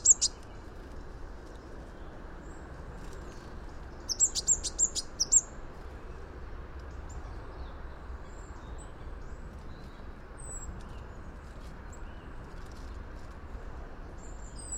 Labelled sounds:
Eurasian Blue Tit (Cyanistes caeruleus)